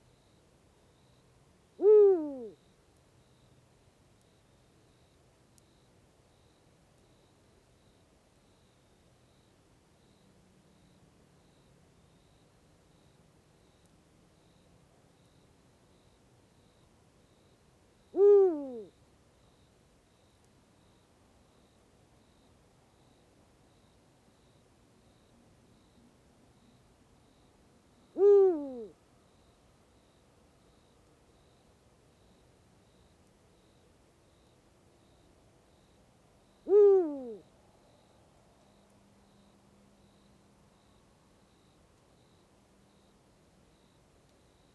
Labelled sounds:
Eurasian Eagle-Owl (Bubo bubo)
- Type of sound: song